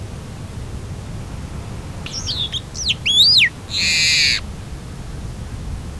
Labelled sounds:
Long-tailed Meadowlark (Leistes loyca)
- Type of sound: song
- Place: Casablanca, Valparaiso, Valparaíso, Chile
- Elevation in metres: 10
- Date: 2023-01-08 09:00